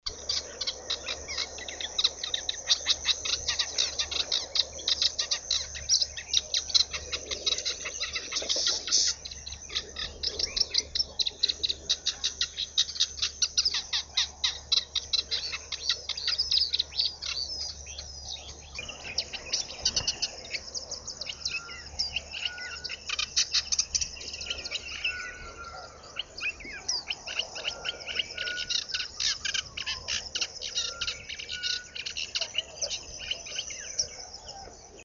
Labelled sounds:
African Reed Warbler (Acrocephalus baeticatus)
- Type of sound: call
- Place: South Luangwa National Park Home, Zambia
- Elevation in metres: 510
- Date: 2003-12-17 06:30